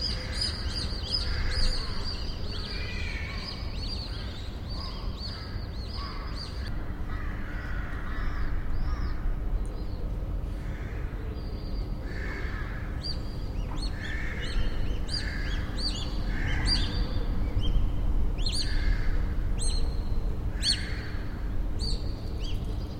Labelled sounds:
Alpine Swift (Tachymarptis melba)
- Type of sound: flight call